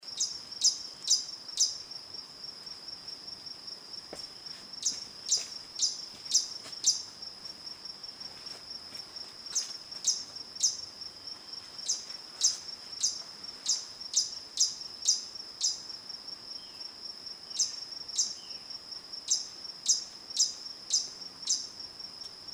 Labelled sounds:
Brown Violetear (Colibri delphinae)
- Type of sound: song
- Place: Pava Negra Nature Reserve - Florencia, Caquetá., Colombia
- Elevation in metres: 1400
- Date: 2020-11-08 15:30